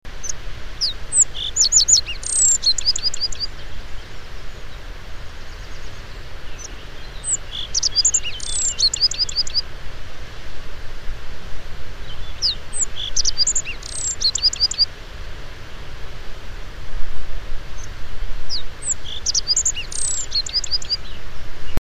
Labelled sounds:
Rock Bunting (Emberiza cia)
- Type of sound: song
- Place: F05 - LA-GRAVE, Les Hyeres, France
- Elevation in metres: 1780
- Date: 2007-05-03